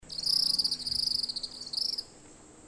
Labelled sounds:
Tropical Kingbird (Tyrannus melancholicus)
- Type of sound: call
- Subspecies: satrapa
- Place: United States San Bernardino National Wildlife Refuge, Cochise County, Arizona, United States
- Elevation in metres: 1100
- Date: 2011-07-06 06:22